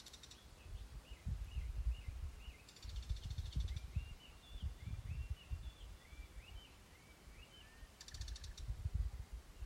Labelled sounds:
Bull-headed Shrike (Lanius bucephalus)
- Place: Shangrao Shi, Jiangxi Sheng, China
- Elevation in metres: 70
- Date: 2021-02-27 10:00